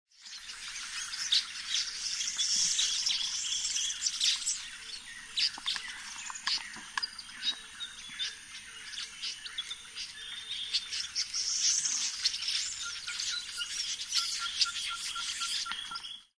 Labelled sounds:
Maxwell's Black Weaver (Ploceus albinucha)